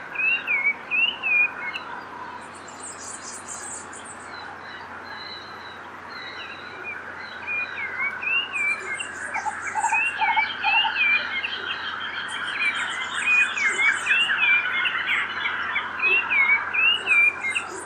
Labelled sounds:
Rufous-bellied Thrush (Turdus rufiventris)
- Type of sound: song